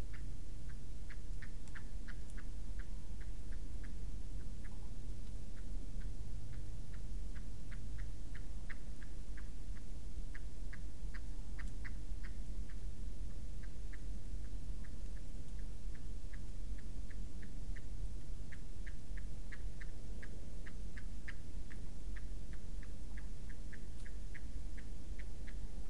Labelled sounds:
European Nightjar (Caprimulgus europaeus)
- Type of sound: call